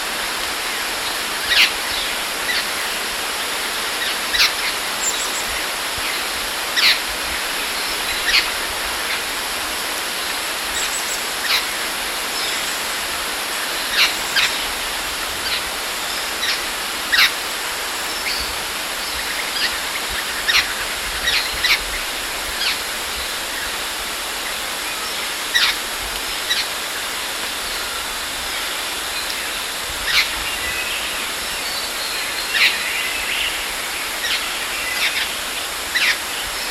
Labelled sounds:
Ashy-headed Laughingthrush (Argya cinereifrons)
- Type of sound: call
- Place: Martin's Lodge area, Sri Lanka
- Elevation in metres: 440
- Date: 2007-03-08 09:45
- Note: More than 10 birds in forested gully along stream. A few 100m below the old entrance gate